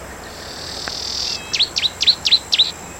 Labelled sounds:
Winding Cisticola (Cisticola marginatus)
- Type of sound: song
- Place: Semuliki Forest NP, Uganda
- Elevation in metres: 700
- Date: 2013-02-25 00:00